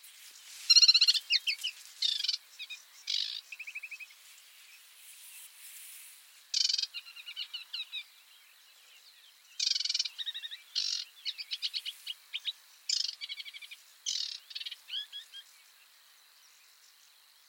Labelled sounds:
Aquatic Warbler (Acrocephalus paludicola)
- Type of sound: song